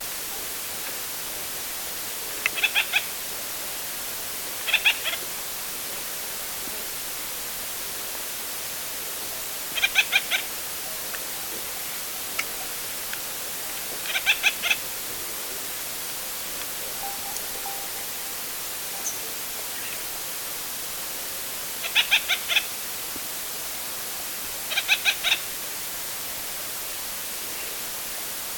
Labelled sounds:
Acorn Woodpecker (Melanerpes formicivorus)
- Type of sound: call
- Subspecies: angustifrons
- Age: adult
- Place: San Antonio de la Sierra, Baja Sur, Mexico
- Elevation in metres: 750
- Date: 2022-02-05 09:00